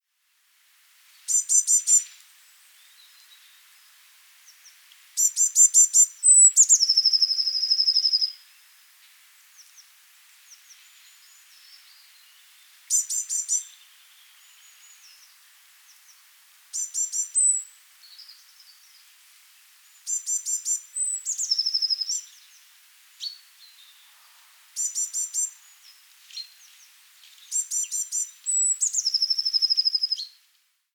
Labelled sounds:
Eurasian Blue Tit (Cyanistes caeruleus)
- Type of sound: song
- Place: Staupshaugen, Levanger, Nord-Trøndelag, Norway
- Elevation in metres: 20
- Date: 2015-04-14 08:00